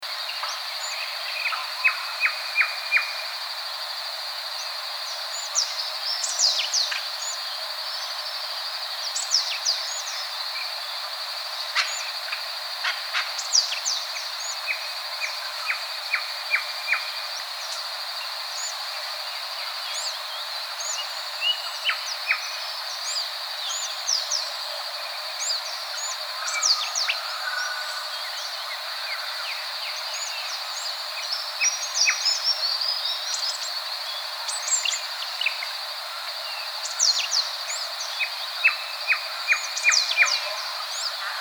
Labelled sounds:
Rusty-breasted Whistler (Pachycephala fulvotincta)
- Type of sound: song
- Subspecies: fulviventris
- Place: Sumba: forest patch in eastern Sumba, Indonesia
- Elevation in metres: 480
- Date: 2012-08-11 07:00
- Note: [This could be Wallacean Drongo imitating a whistler, but I don't think so]